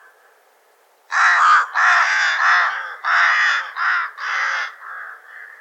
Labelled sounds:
Rook (Corvus frugilegus)
- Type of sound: call
- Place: Greifswald, Mecklenburg-Vorpommern, Germany
- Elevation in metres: 0
- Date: 2020-11-15 08:20
- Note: Tascam DR-100 MKIII + Sennheiser MK-400; pegel triggered at -24dB; wav: 48kHz 24bit; mp3: 320 kBps, HP500Hz24dB, NR12dB